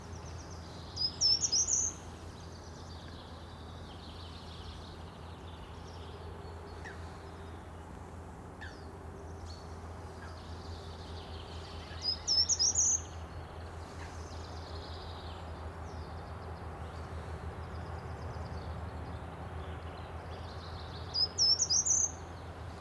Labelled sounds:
Short-toed Treecreeper (Certhia brachydactyla)
- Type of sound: song
- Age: adult
- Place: Hüttwilen, Steckborn, Thurgau, Switzerland
- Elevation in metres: 440
- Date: 2021-02-26 10:55
- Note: An einem Badesee im Naturschutzgebiet Seebachtal. Bestes Wetter